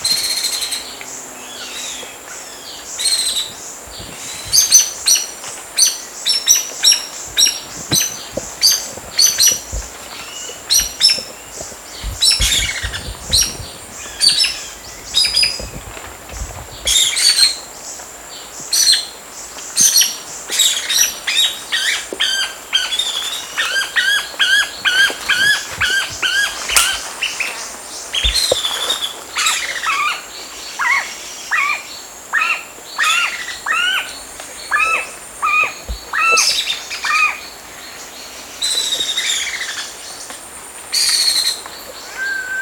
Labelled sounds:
Rufous Coucal (Centropus unirufus)
- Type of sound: call
- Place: Polillo, Polillo Island, Quezon Province, Luzon, Philippines
- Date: 2001-01-08
- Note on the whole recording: excited calls from flock